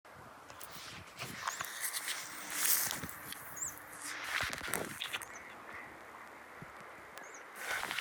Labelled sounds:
Hawfinch (Coccothraustes coccothraustes)
- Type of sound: call, flight call
- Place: North Ronaldsay, Orkney, Scotland, United Kingdom
- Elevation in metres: 10
- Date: 2021-10-07 12:00